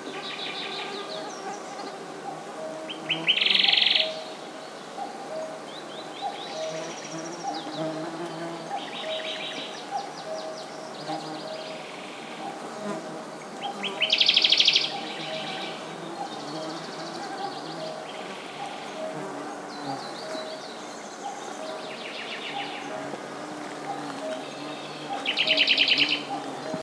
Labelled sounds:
Radde's Warbler (Phylloscopus schwarzi)
- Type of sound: song